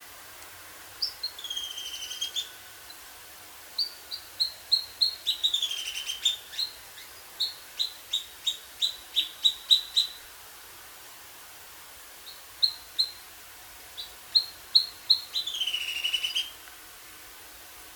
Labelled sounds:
Lesser Woodcreeper (Xiphorhynchus fuscus)
- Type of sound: song
- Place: Doutor Pedrinho, Doutor Pedrinho, Santa Catarina, Brazil
- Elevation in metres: 500
- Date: 2015-06-08 17:11